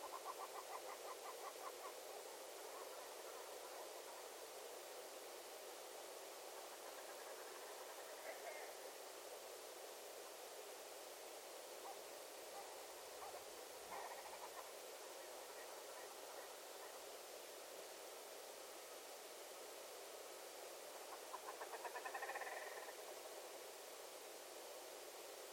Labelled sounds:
Willow Ptarmigan (Lagopus lagopus)